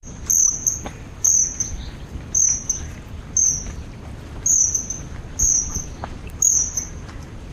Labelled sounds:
Blue-eared Kingfisher (Alcedo meninting)
- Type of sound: call
- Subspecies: meninting
- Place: Bukit Batok Nature Park, Singapore
- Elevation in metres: 20
- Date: 2010-08-29